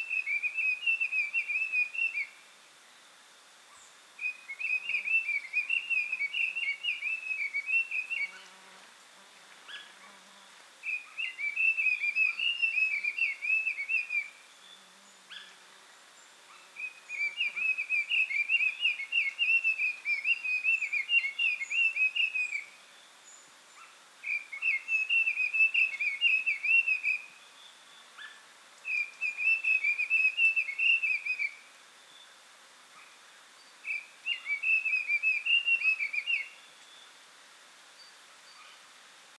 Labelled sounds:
Blue-fronted Blue Flycatcher (Cyornis hoevelli)
- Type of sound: song